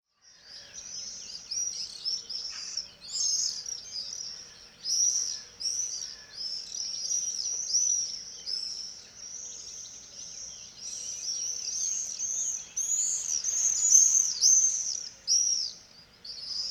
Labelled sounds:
Common Swift (Apus apus)
- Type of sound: flight call
- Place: Cordes-sur-Ciel, Tarn, Occitanie, France
- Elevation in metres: 280
- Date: 2022-07-10 06:45